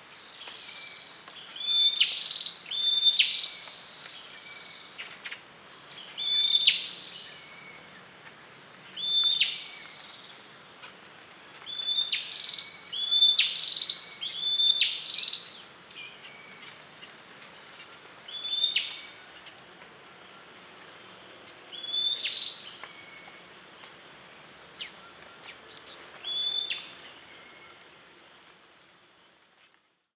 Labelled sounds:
Ashy Tailorbird (Orthotomus ruficeps)